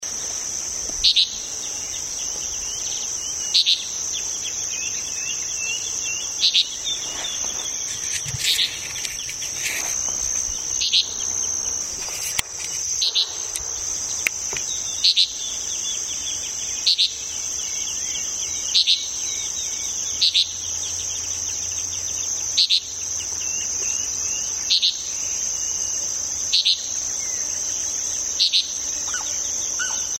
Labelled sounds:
Brown-chested Martin (Progne tapera)
- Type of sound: call
- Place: Reserva de Biosfera Laguna Oca, Formosa, Argentina
- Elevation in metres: 60
- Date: 2010-10-15 08:00